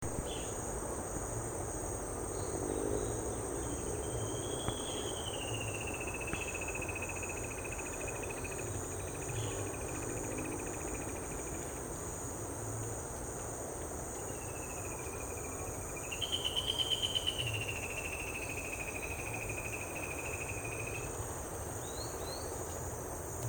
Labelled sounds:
Krattrikse (Laterallus viridis)
- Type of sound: song
- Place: Rio Branco, Rio Branco, Acre, Brazil
- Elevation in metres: 160
- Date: 2014-06-06 16:55
- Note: Campus da Universidade Federal do Acre